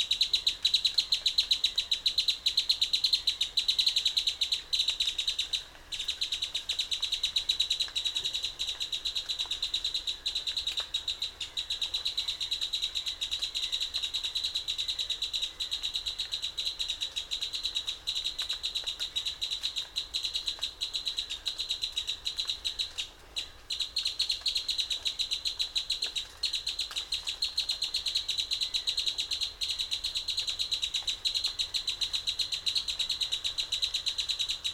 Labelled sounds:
Curve-winged Sabrewing (Pampa curvipennis)
- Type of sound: alarm call